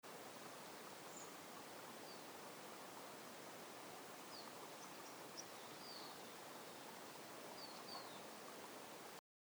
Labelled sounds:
Eurasian Siskin (Spinus spinus)
- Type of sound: flight call
- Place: Bobingen / Schwettinger -in Bayern, Germany
- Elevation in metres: 516
- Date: 2018-11-10